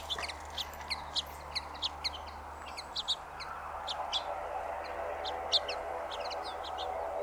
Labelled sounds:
Common Linnet (Linaria cannabina)
- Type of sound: flight call
- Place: Ängsbacka, Umeå Municipality, Västerbottens län, Sweden
- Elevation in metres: 0
- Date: 2018-07-03 11:00